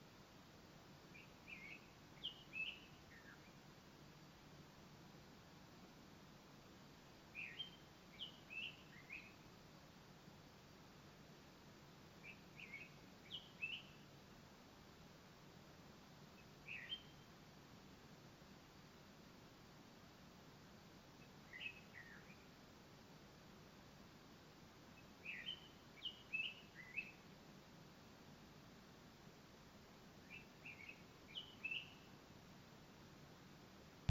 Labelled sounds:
White-spectacled Bulbul (Pycnonotus xanthopygos)
- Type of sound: song
- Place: Kaş, Antalya Province, Turkey
- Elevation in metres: 50
- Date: 2016-07-19 05:29
- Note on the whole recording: see my specifics of 2013 recording. This always is the first bird to start singing at dawn. for 8 years, I guess for centuries already